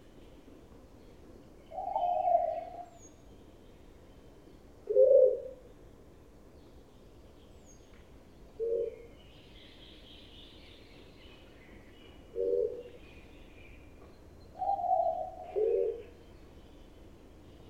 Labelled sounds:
Spotted Dove (Spilopelia chinensis)